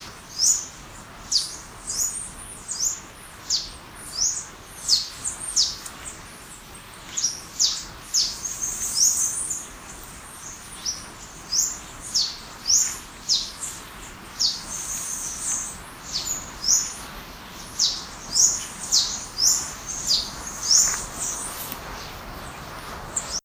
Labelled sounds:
Yellow-throated Bush Tanager (Chlorospingus flavigularis)
- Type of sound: song
- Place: Vía Antigua a Neiva, Mirador de los tucanes, Colombia
- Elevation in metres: 1300
- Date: 2016-12-27 09:00
- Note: Bosque tropical húmedo premontano en vertiente amazónica de la cordillera oriental. Piedemonte caqueteño en la antigua vía de Florencia al Huila. Se sospechó de Ramphocelus nigrogularis o Paroaria gularis pero la altitud de 1300 msnm es un poco alta para estas especies. Niels Krabbe lo identificó como Chlorospingus flavigularis (canto de atardecer) en este caso de amanecer